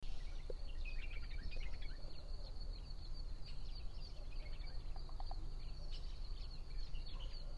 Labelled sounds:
Sind Woodpecker (Dendrocopos assimilis)
- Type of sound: call, drumming
- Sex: male
- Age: adult
- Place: روستای شبتار, استان هرمزگان, Iran
- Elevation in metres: 40
- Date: 2019-04-15 08:20